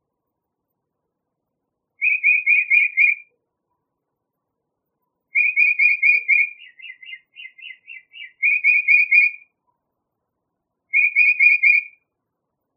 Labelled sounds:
Northern Mockingbird (Mimus polyglottos)
- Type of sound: call